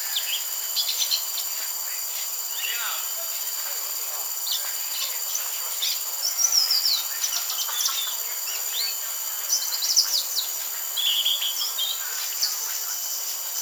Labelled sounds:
Brown-streaked Flycatcher (Muscicapa williamsoni)
- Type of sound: subsong